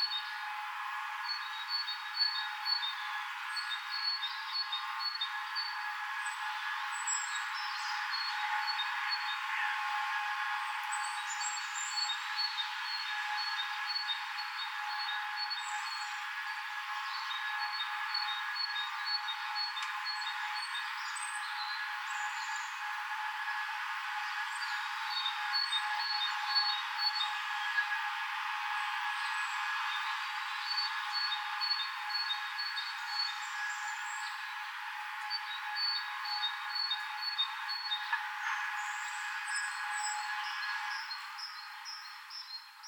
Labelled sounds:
Great Tit (Parus major)
- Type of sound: call